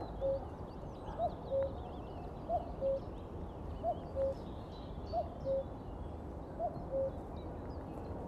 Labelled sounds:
Common Cuckoo (Cuculus canorus)
- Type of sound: song
- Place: Mykolaiv, Mykolaivs'kyi district, Lviv Oblast, Ukraine
- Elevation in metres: 280
- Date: 2023-05-01 11:30